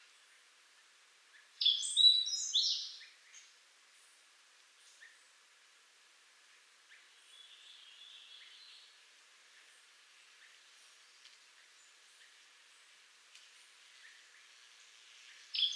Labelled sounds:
Orange-billed Nightingale-Thrush (Catharus aurantiirostris)
- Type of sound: song